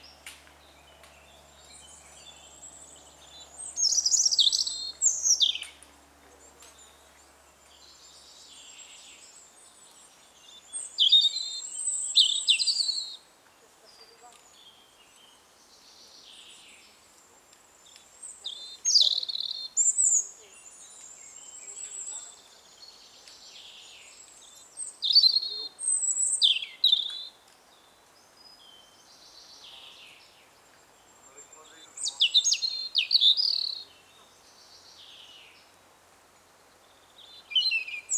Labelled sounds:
European Robin (Erithacus rubecula)
- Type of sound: song